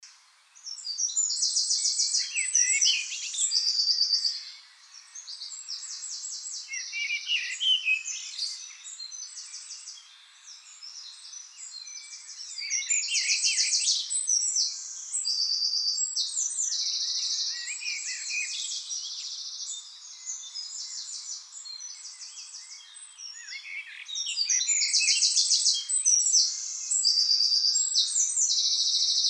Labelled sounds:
Eurasian Wren (Troglodytes troglodytes)
- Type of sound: song
- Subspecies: indigenus
- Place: Eldred Ave, Brighton and Hove, England, United Kingdom
- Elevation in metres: 50
- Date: 2020-04-08 06:34